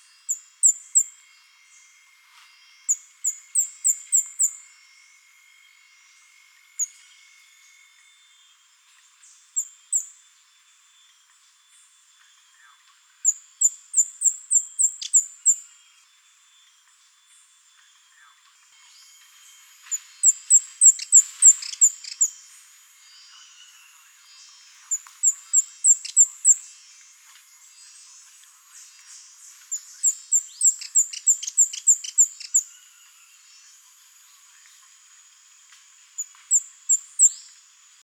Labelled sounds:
Speckled Spinetail (Cranioleuca gutturata)
- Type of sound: song